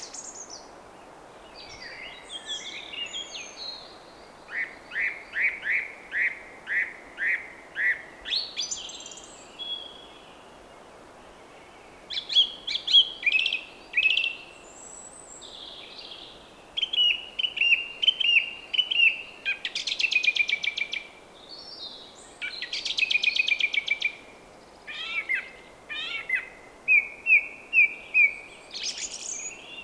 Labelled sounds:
Song Thrush (Turdus philomelos)
- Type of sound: song